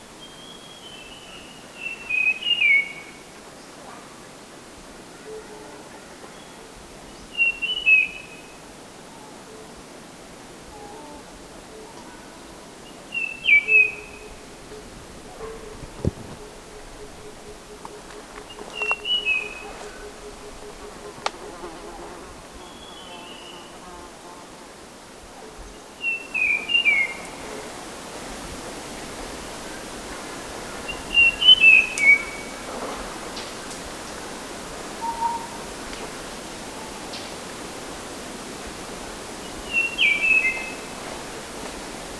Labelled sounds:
Olive-flanked Ground Robin (Cossypha anomala)
- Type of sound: song